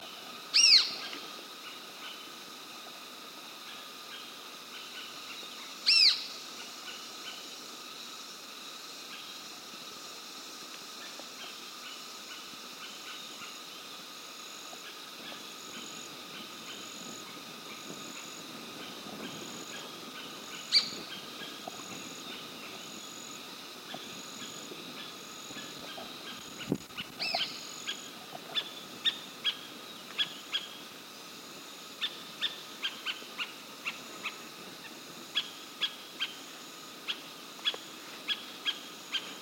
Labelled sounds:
Moustached Treeswift (Hemiprocne mystacea)
- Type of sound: call
- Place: Buru; above Danau Rana, Indonesia
- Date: 1999-01-06
- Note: Previously published on AVoCet as AV4216. Certainty: not specifically indicated; recordist normally sees birds recorded and indicates if any question. GPS: estimate from Google Earth